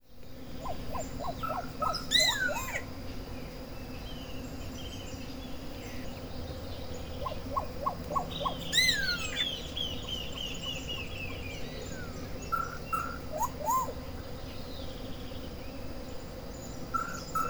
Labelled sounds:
Solitary Cacique (Cacicus solitarius)
- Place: Parque Nacional Pilcomayo, Argentina
- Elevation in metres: 80
- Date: 2023-08-23 07:00